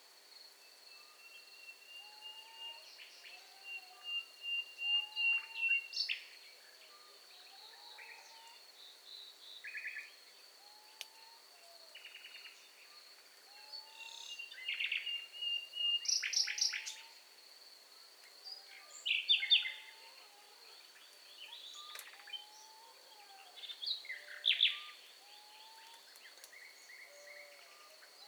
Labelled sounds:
Common Nightingale (Luscinia megarhynchos)